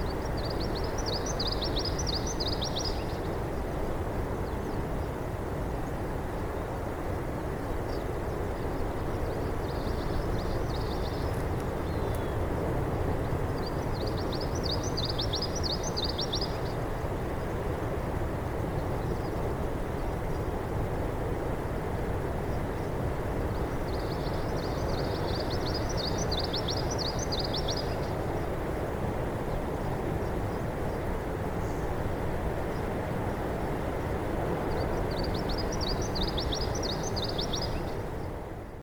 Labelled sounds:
Victorin's Warbler (Cryptillas victorini)
- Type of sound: song